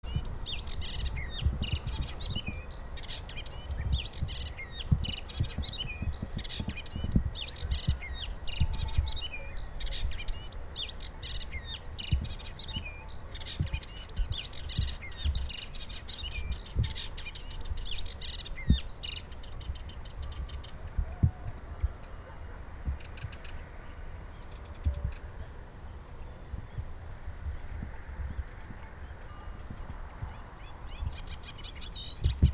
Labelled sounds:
Melodious Warbler (Hippolais polyglotta)
- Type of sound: song
- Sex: male
- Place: vereda de las plateras, los palacios, sevilla, andalucía, Spain
- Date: 2014-05-06